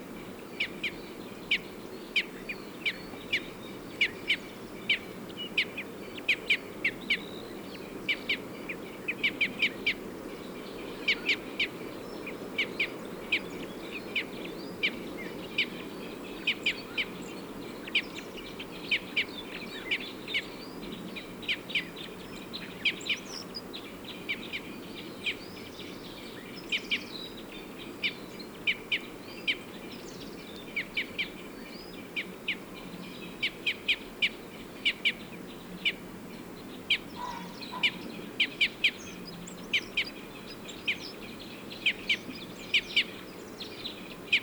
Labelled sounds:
Red Crossbill (Loxia curvirostra)